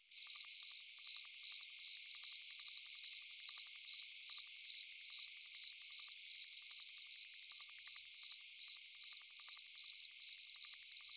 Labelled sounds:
Field Cricket (Gryllus campestris)
- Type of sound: calling song
- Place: Imathia, Vermion-Geb., nahe Passhöhe, Greece
- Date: 1986-06-26